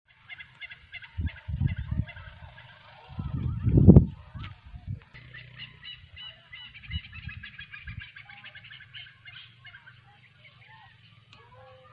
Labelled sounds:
Hildebrandt's Spurfowl (Pternistis hildebrandti)
- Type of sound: call, song
- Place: Mandegee farm, oloitoktok, Kenya
- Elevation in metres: 1500
- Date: 2020-08-16 18:57
- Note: calling in cultivations